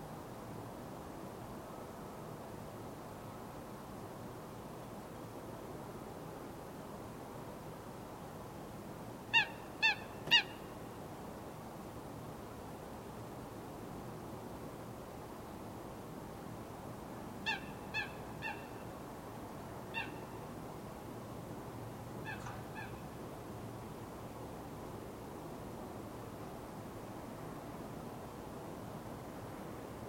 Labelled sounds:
Eurasian Coot (Fulica atra)